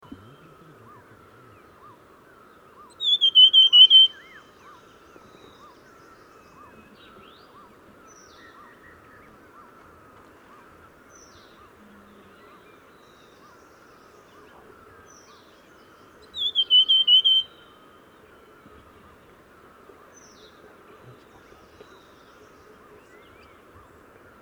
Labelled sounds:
Beautiful Sibia (Heterophasia pulchella)
- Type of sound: song
- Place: Lama Camp, near Eaglenest WLS, Arunachal Pradesh, India
- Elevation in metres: 2400
- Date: 2019-04-22 05:00